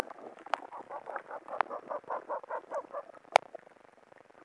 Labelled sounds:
Short-eared Owl (Asio flammeus)
- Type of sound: alarm call
- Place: Lawki Swamp, Biebrza NP, Gm. Trzcianne, moniecki, podlaskie, Poland
- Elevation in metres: 100
- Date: 2020-06-24 2:05
- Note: automatic recorder SM4 (in the heavy rain)